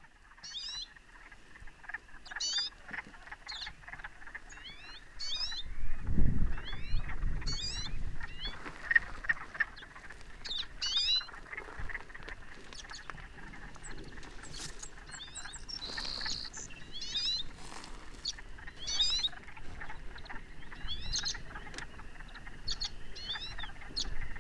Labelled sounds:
Common Redpoll (Acanthis flammea)